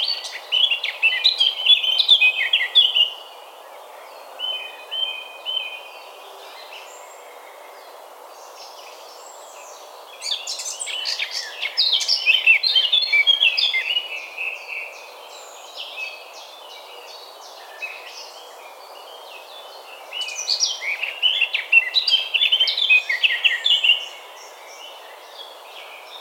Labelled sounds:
Eurasian Blackcap (Sylvia atricapilla)
- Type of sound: song